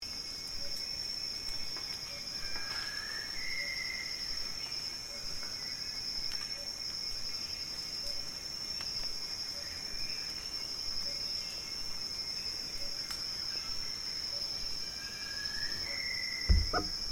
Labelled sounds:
Eastern Bearded Greenbul (Criniger chloronotus)
- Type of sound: song
- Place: Mbam et Djerem National Park, WCS research station for Chimpanzee studies, main camp, Cameroon
- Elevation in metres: 750
- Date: 2019-03-04 10:00
- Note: Same male as XC498548, but seven minutes later